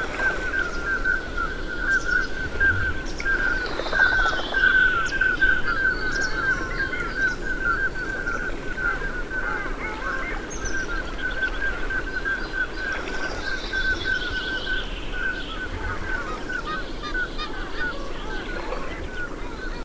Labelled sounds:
Common Scoter (Melanitta nigra)
- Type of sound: call